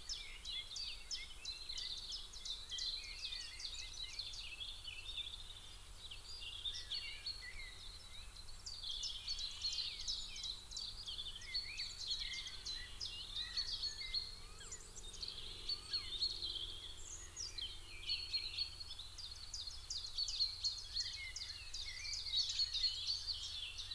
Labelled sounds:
Common Chiffchaff (Phylloscopus collybita)
- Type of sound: song